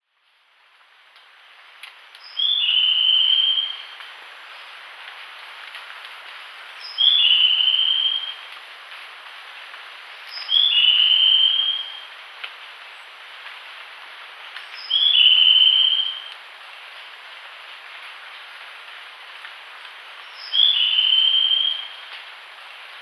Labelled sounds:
White-breasted Wood Wren (Henicorhina leucosticta)
- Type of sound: song
- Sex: male
- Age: adult
- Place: Bahía Solano, Choco, Colombia
- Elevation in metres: 120
- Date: 2022-07-20 09:44